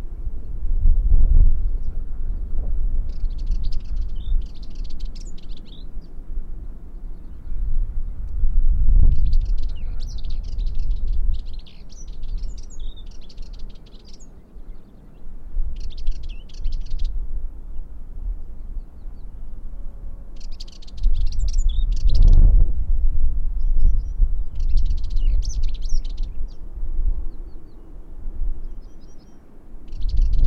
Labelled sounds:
Rüppell's Warbler (Curruca ruppeli)